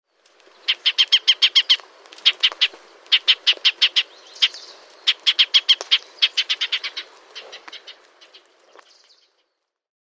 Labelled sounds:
Shining Sunbird (Cinnyris habessinicus)
- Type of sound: alarm call, call
- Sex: male
- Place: Wadi Darbat, Dhofar, Oman
- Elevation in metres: 280
- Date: 2014-01-04 10:38
- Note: Scolding calls of a male aware of recordist. Recording Equipment: Telinga Pro 7 Stereo Dat Mic, Sounddevices 702